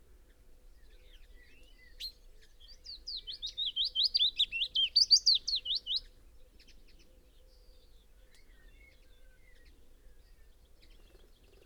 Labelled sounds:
Willow Warbler (Phylloscopus trochilus)
- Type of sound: song
- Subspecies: trochilus
- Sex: male
- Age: adult
- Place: Ryedale District, (near Weaverthorpe), North Yorkshire, England, United Kingdom
- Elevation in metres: 90
- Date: 2020-05-28 06:54